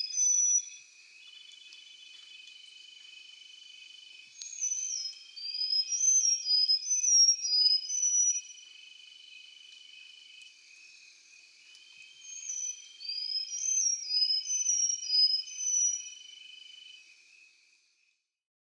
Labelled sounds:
Rufous-browed Flycatcher (Anthipes solitaris)
- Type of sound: song